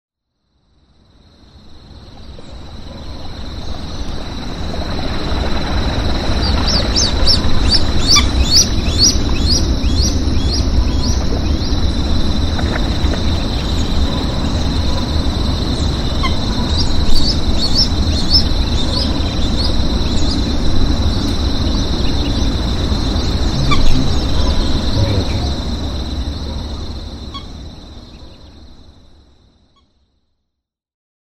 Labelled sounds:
Brazilian Teal (Amazonetta brasiliensis)
- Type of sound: flight call
- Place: Parque Municipal Nove de Julho, São Paulo, SP, Brazil
- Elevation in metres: 760
- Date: 2009-11-02 09:00